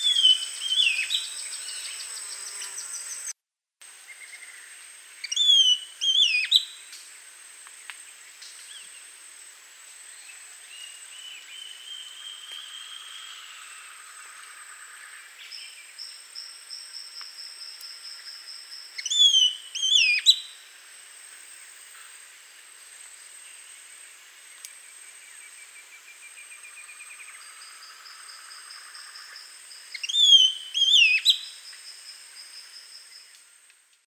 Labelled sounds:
Ringed Antpipit (Corythopis torquatus)
- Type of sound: song